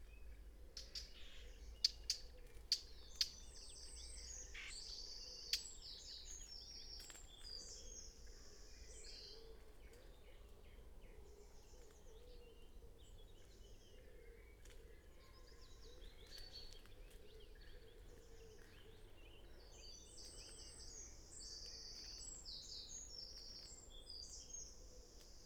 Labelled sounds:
Eurasian Blackcap (Sylvia atricapilla)
- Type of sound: call
- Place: Ryedale District (near West Lutton), North Yorkshire, England, United Kingdom
- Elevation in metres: 100
- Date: 2017-05-02 06:37
- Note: Blackcap call ... not filtered ... parabolic ... background noise